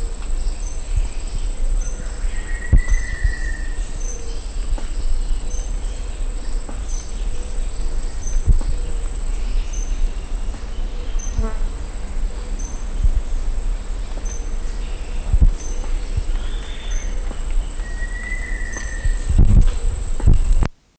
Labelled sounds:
Little Tinamou (Crypturellus soui)
- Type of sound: song